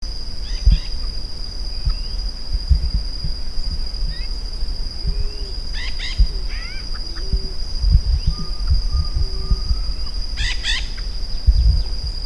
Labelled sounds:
Red-shouldered Macaw (Diopsittaca nobilis)
- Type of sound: flight call
- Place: Três Lagoas, Mato Grosso do Sul, Brazil
- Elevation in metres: 320
- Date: 2012-11-27 08:00
- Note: FCF01364 - Fonoteca Casa da Floresta